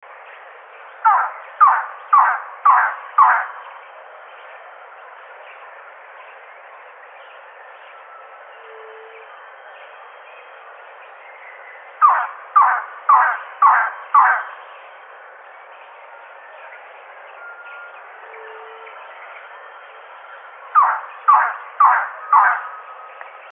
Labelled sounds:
Elegant Trogon (Trogon elegans)
- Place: Santa Rosa National Park, Costa Rica
- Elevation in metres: 300